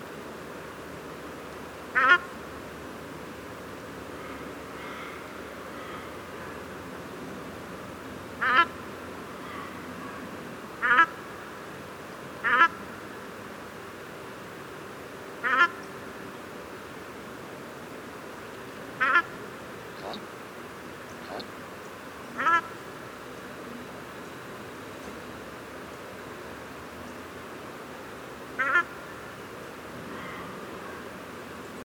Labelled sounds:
Australian Shelduck (Tadorna tadornoides)
- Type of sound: call